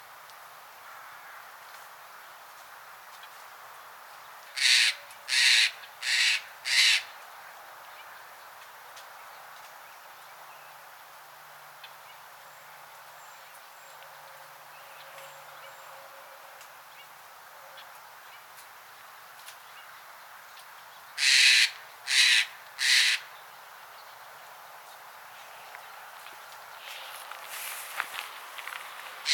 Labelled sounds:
Steller's Jay (Cyanocitta stelleri)
- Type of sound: call
- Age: adult
- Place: Saanich (near Victoria), Capital, British Columbia, Canada
- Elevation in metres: 40
- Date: 2023-10-01 17:00